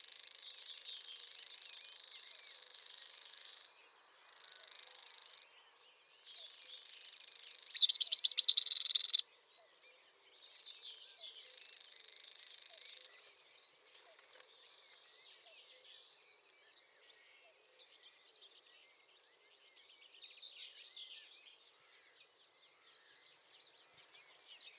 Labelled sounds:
Common Grasshopper Warbler (Locustella naevia)